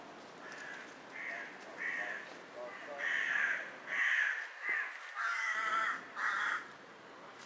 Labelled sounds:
Hooded Crow (Corvus cornix)
- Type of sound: call
- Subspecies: cornix
- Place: Berlin-Kreuzberg, Mariannenplatz, Germany
- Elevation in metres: 40
- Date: 2023-10-12 16:39